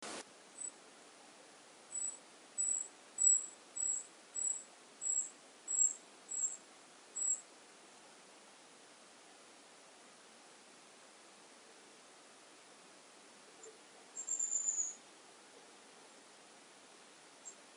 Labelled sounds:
European Crested Tit (Lophophanes cristatus)
- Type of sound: call
- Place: Siebentischwald, Augsburg, Bavarian Swabia, Bavaria, Germany
- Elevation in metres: 500
- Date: 2017-11-07 13:30